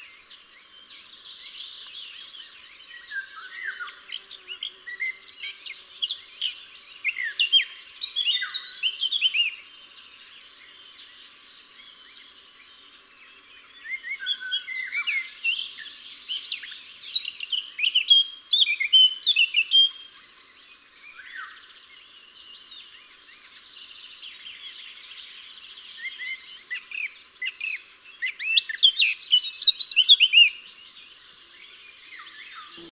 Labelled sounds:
Eurasian Golden Oriole (Oriolus oriolus)
- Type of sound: song